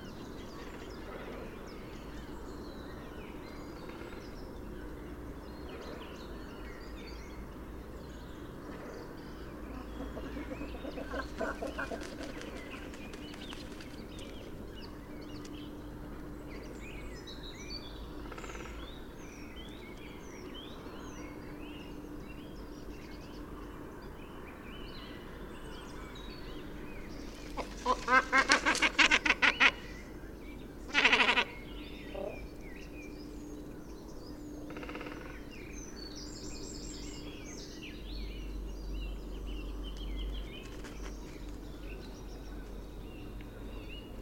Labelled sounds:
Great Cormorant (Phalacrocorax carbo)
- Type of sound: call